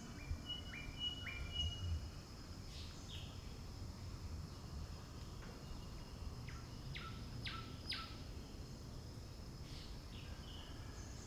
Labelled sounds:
Rusty-breasted Whistler (Pachycephala fulvotincta)
- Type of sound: song